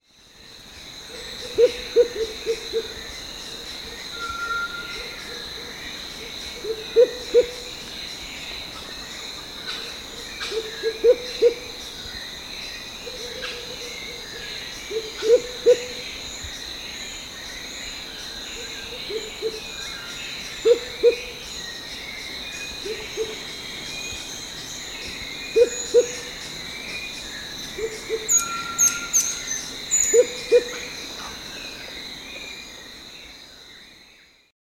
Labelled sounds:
Lesson's Motmot (Momotus lessonii)
- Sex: male
- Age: adult
- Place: Los Tarrales, Suchitepéquez, Guatemala
- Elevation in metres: 750
- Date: 2023-03-29 17:45
- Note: Calling from middle level of the forest